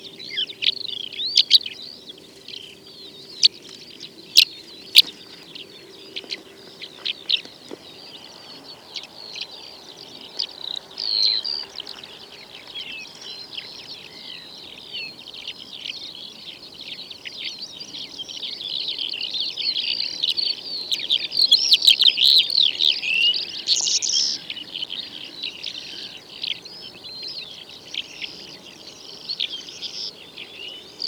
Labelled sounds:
Greater Short-toed Lark (Calandrella brachydactyla)
- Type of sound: flight call, song
- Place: Saint-Martin-de-Crau, Bouches-du-Rhône, Provence-Alpes-Côte d'Azur, France
- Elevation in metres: 20
- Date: 2018-04-14 09:30
- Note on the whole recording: taking off, calling in flight then singing